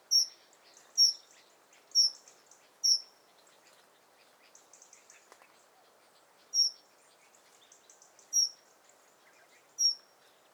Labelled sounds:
Dunnock (Prunella modularis)
- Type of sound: call